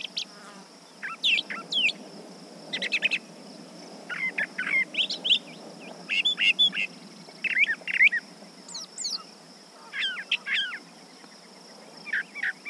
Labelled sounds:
Brown Thrasher (Toxostoma rufum)
- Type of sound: song